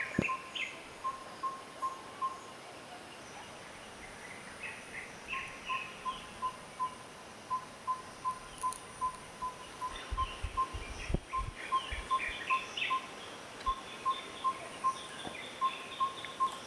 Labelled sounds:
Yellow-rumped Tinkerbird (Pogoniulus bilineatus)
- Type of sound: song
- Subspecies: jacksoni
- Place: Kakamega Forest, Kenya
- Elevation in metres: 1600
- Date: 2023-04-11 16:30